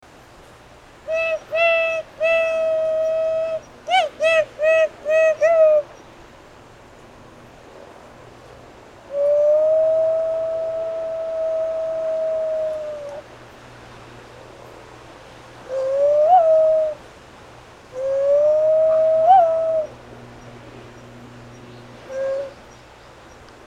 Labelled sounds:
Taiwan Green Pigeon (Treron formosae)
- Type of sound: song
- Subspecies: medioximus
- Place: Sokabara, Ishigaki, Okinawa Prefecture, Japan
- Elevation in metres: 50
- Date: 2013-12-08 07:30
- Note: natural vocalization; song from a male bird perched about 3m up in a small tree in secondary forest at the edge of a large area of planted pines